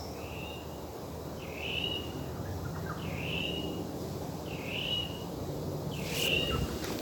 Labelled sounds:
Varied Triller (Lalage leucomela)
- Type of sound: song
- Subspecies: rufiventris
- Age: adult
- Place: Moth Block (Casuarina Coastal Reserve Land Care Group) (near Tiwi), Darwin Municipality, Northern Territory, Australia
- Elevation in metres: 10
- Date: 2021-11-21 07:45